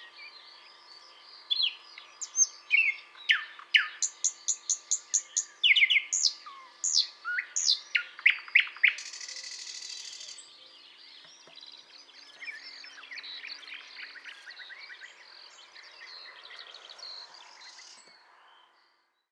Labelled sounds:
Thrush Nightingale (Luscinia luscinia)